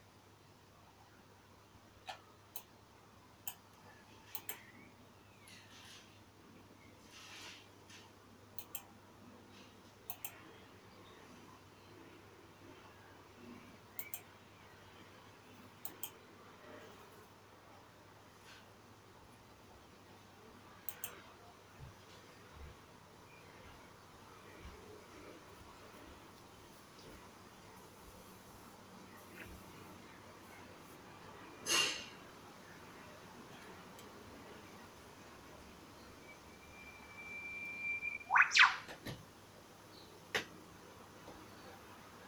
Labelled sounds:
Eastern Whipbird (Psophodes olivaceus)